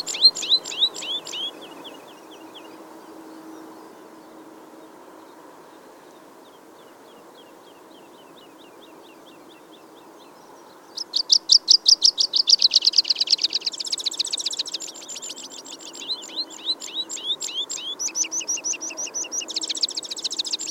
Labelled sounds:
Meadow Pipit (Anthus pratensis)
- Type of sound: song